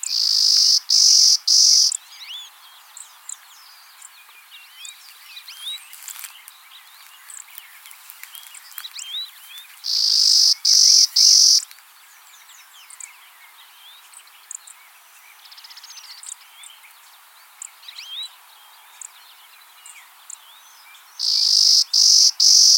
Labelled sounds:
Clay-colored Sparrow (Spizella pallida)
- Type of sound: song